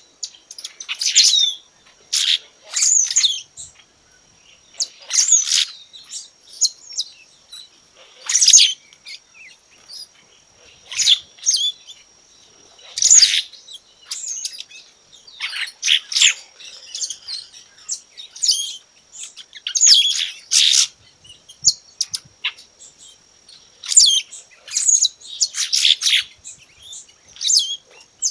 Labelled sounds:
Screaming Cowbird (Molothrus rufoaxillaris)